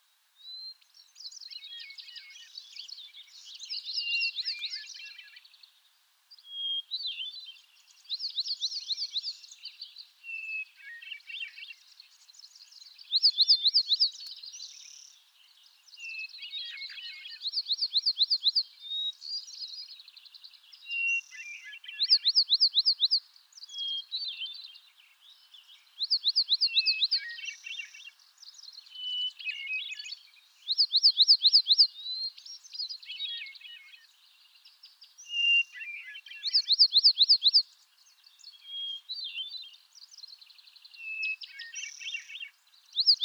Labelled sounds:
Dark-eyed Junco (Junco hyemalis)
- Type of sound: song